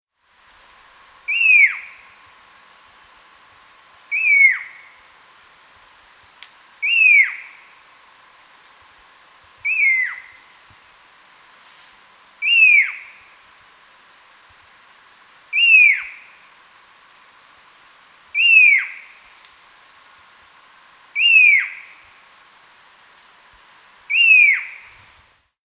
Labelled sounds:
Ocellated Tapaculo (Acropternis orthonyx)
- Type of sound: call
- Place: R.N. Rio Blanco, Caldas, Colombia
- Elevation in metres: 2600
- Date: 2009-12-30 09:00